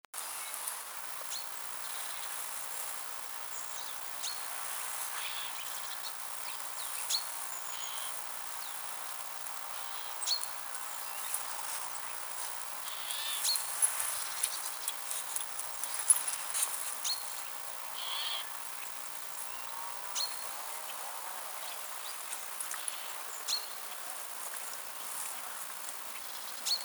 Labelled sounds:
Common Chaffinch (Fringilla coelebs)
- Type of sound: call
- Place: Bratislava, Bratislava IV, Bratislava Region, Slovakia
- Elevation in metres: 140
- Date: 2022-01-08 12:00
- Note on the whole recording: Normalized, high-pass filter aplied, removed small part of noises (miliseconds) from the recording Riverine forest, cold weather